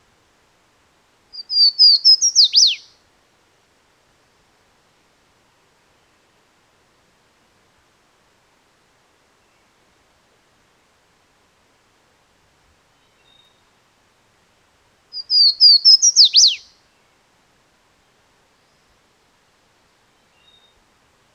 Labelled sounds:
Swainson's Warbler (Limnothlypis swainsonii)
- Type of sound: song